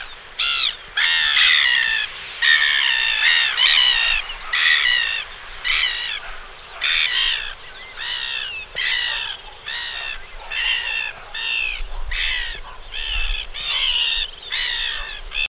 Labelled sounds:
Brown-hooded Gull (Chroicocephalus maculipennis)